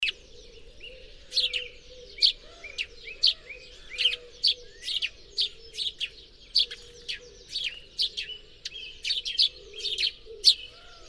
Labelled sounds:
Eurasian Tree Sparrow (Passer montanus)
- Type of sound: call
- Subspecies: montanus
- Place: Ryedale District (near Helperthorpe), North Yorkshire, England, United Kingdom
- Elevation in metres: 80
- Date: 2018-04-26 04:15